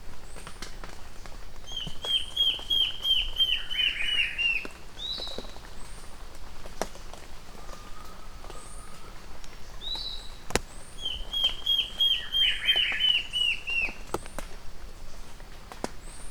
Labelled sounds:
Black-faced Antbird (Myrmoborus myotherinus)
- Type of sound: song
- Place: CICRA, Madre de Dios, PE, Peru
- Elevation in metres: 350
- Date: 2006-08-18
- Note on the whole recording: track T998. Habitat: Terra Firme, 30 m from river-edge. Weather: Overcast. Perch height: 0.5m. Distance to observer: 8m. Id-ed by: Voice+Sight. Sex of main vocalizer: M. Number vocalizing: 1